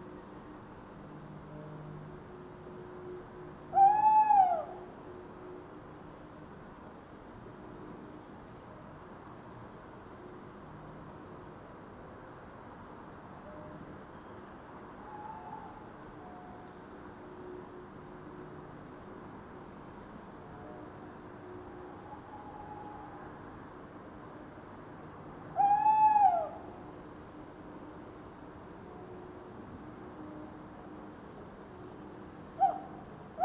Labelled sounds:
Tawny Owl (Strix aluco)
- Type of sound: song